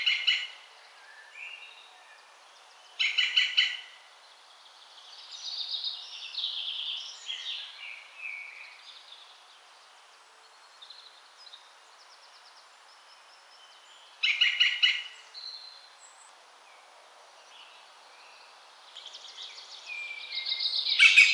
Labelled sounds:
European Green Woodpecker (Picus viridis)
- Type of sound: alarm call